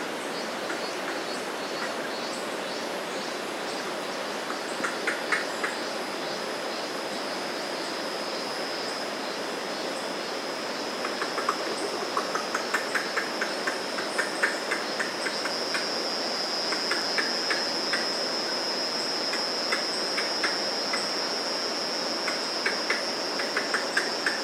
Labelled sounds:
Whooping Motmot (Momotus subrufescens)
- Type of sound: alarm call
- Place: Nacional Podocarpus Park, Zamora, Zamora-Chinchipe, Ecuador
- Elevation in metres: 1200
- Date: 2014-12-13 10:00
- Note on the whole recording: It seemed very agitated by something even before I stopped for recording. The bird further flew around giving alarm call as it saw me standing and recording. It continued calling for several minutes